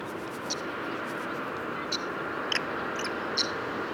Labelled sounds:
Whiskered Tern (Chlidonias hybrida)
- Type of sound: call
- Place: Budai Township, Taiwan
- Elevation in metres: 0
- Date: 2020-11-04 11:30